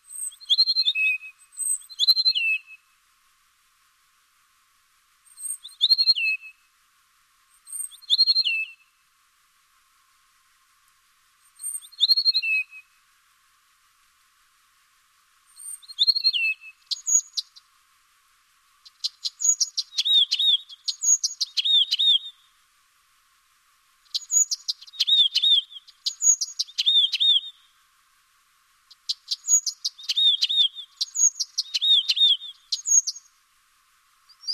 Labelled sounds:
Blyth's Reed Warbler (Acrocephalus dumetorum)
- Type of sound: song